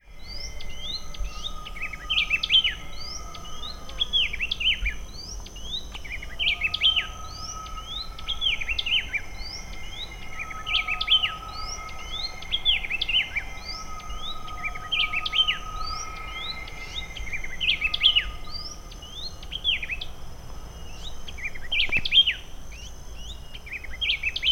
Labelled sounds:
Russet-capped Tesia (Tesia everetti)
- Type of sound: song
- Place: Poco Ranaka, Indonesia
- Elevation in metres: 1300
- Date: 2016-10-21 14:30